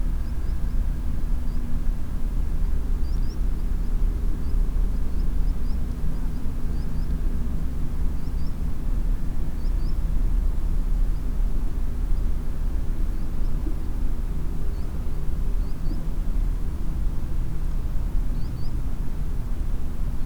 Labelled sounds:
Solitary Sandpiper (Tringa solitaria)
- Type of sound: nocturnal flight call
- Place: Municipality Of Leamington (near Wheatley), Essex County, Ontario, Canada
- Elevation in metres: 180
- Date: 2023-05-11 22:08